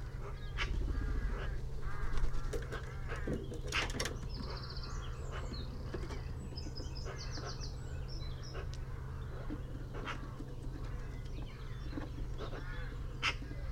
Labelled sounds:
Eurasian Magpie (Pica pica)
- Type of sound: call